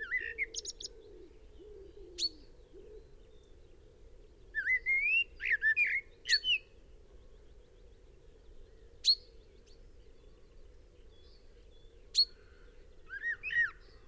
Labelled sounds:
Common Blackbird (Turdus merula)
- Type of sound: song